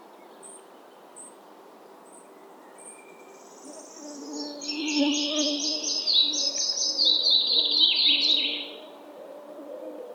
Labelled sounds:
Red-breasted Flycatcher (Ficedula parva)
- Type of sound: song